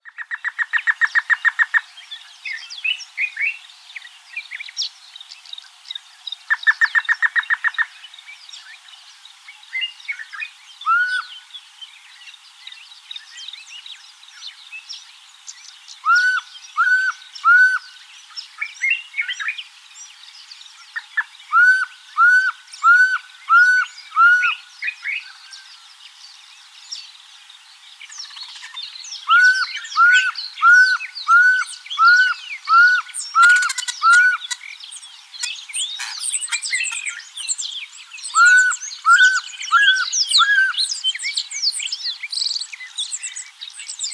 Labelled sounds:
Common Scimitarbill (Rhinopomastus cyanomelas)
- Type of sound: call
- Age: adult
- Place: City of Matlosana (near Hartbeesfontein), Southern DC, North West, South Africa
- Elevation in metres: 1500
- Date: 2021-01-30 05:30
- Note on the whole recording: Bird calling from between two koppies in valley. Thick thornveld